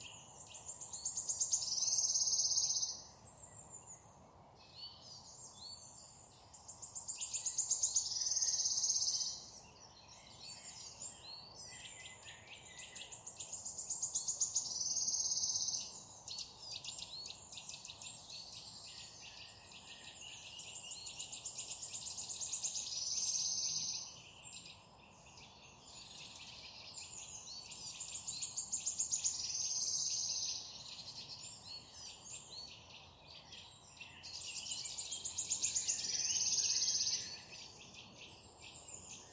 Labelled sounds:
Wood Warbler (Phylloscopus sibilatrix)
- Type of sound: song